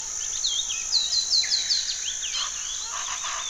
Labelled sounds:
Masked Gnatcatcher (Polioptila dumicola)
- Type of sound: song
- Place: Transpantaneira, Mato Grosso, Brazil
- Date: 2005-07-29 10:30
- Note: ID certainty 100%. (Archiv. tape 377 side A track 45 seq. A)